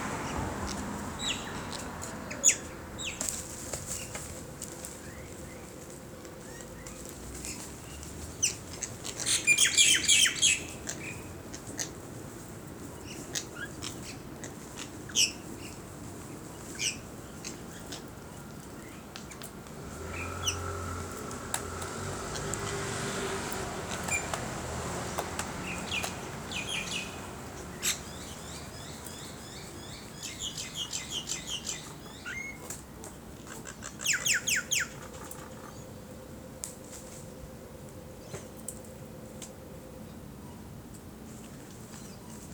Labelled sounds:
Common Myna (Acridotheres tristis)
- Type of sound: song